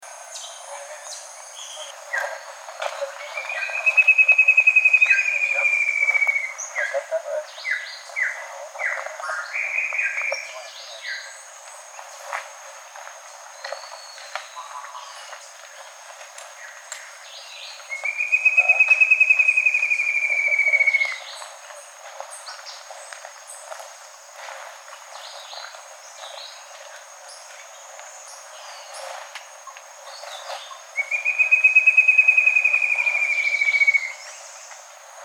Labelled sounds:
Spot-crowned Antvireo (Dysithamnus puncticeps)
- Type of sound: song
- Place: Distrito Metropolitano de Quito, Pichincha, Ecuador
- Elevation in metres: 1900
- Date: 2014-07-08 10:00